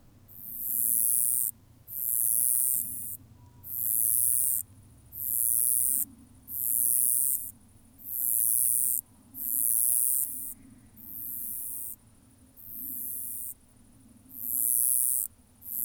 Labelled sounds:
Rough Saddle Bush-cricket (Uromenus rugosicollis)
- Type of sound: calling song